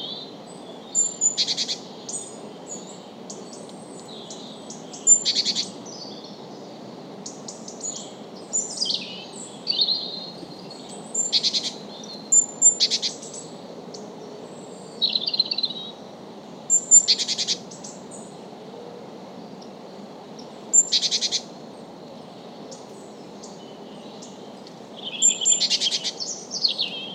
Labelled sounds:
Great Tit (Parus major)
- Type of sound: alarm call